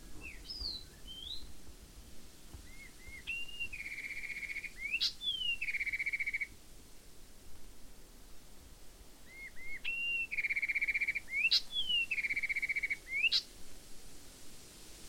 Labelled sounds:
Mountain Yellow Warbler (Iduna similis)
- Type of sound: song
- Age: adult
- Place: Bufumbira (near Bwanjebe), Wilaya ya Kisoro, Mkoa wa Magharibi, Uganda
- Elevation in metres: 2600
- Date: 2005-11-19 10:00
- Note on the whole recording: No modification. On the way to Gahinga Volcano crater, but no exact coordinates